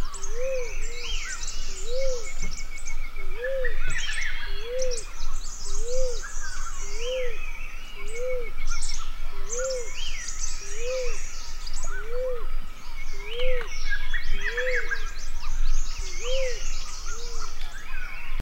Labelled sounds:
Barred Cuckoo-Dove (Macropygia unchall)
- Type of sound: call